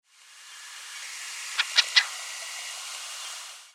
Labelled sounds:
South American Snipe (Gallinago paraguaiae)
- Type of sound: song
- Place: Acambuco, Tartagal, Salta, Argentina
- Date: 2005-08-10